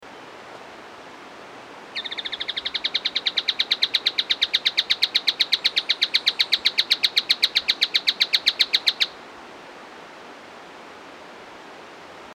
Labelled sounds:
Silvery-fronted Tapaculo (Scytalopus argentifrons)
- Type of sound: song
- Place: Copey District, Dota, San José, Costa Rica
- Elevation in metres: 2600
- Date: 2019-07-25 08:00